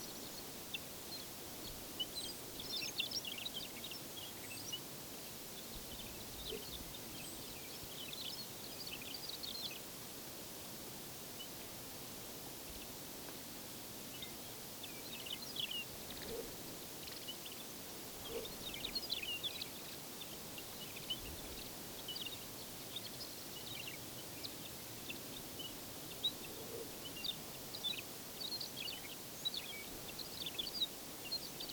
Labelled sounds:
Thick-billed Longspur (Rhynchophanes mccownii)